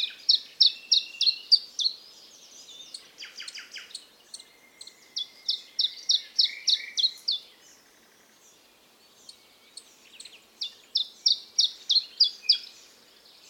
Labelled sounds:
Iberian Chiffchaff (Phylloscopus ibericus)
- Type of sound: song